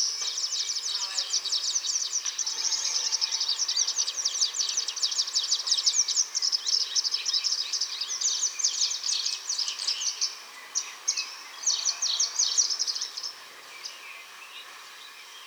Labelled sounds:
White Wagtail (Motacilla alba)
- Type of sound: song
- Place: Premià de Mar, Spain
- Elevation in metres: 0
- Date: 2023-05-16 21:00